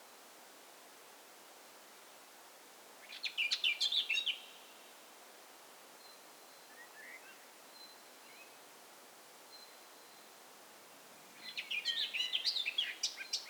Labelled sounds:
Hume's Whitethroat (Curruca althaea)
- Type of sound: song